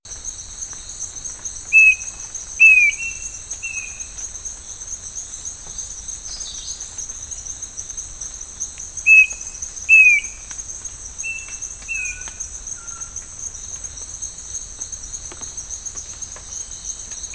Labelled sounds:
Chestnut-backed Antbird (Poliocrania exsul)
- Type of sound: song
- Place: Pipeline Road, Soberania National Park, Panama
- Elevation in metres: 70
- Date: 2017-05-06 06:44
- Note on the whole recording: A pair of Chestnut-backed Antbirds foraging and singing about 4 m from me, in the rain